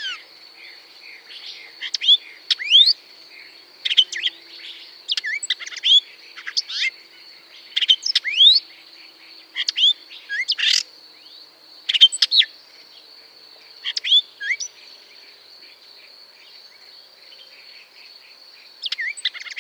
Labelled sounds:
Hooded Oriole (Icterus cucullatus)
- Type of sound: dawn song